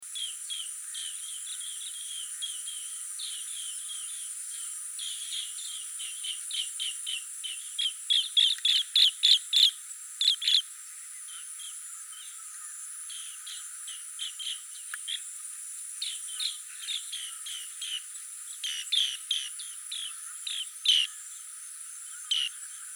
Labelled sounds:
Asian Green Bee-eater (Merops orientalis)
- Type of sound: call, song
- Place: Amthane Lake, North Goa, Goa, India
- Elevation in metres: 40
- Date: 2012-10-28 17:53